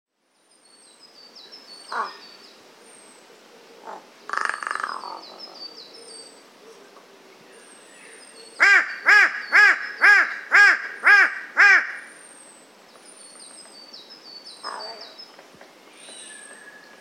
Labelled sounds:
Carrion Crow (Corvus corone)
- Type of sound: call
- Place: Nonsan-si, Chungcheongnam-do, South Korea
- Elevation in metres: 180
- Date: 2013-06-08 01:00